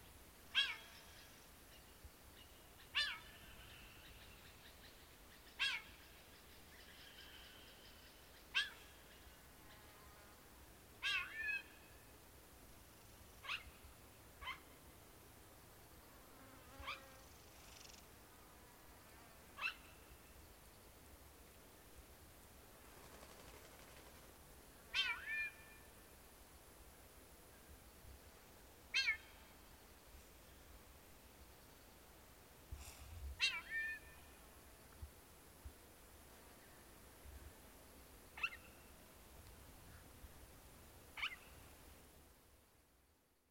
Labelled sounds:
Neumann's Starling (Onychognathus neumanni)
- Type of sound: call